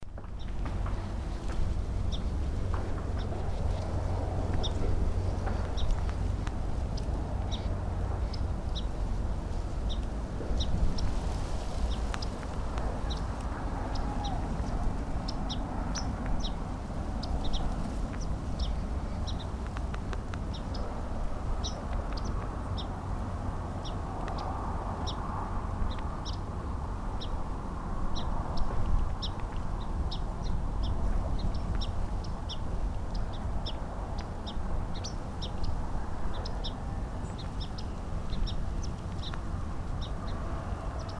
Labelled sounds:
Song Sparrow (Melospiza melodia)
- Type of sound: call
- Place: 17th Street Avalon, Cape May County, New Jersey, United States
- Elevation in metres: 0
- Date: 2016-01-20 12:57